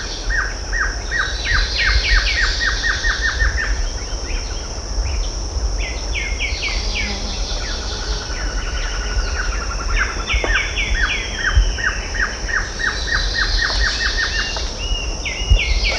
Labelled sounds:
Glossy Antshrike (Sakesphorus luctuosus)
- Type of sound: song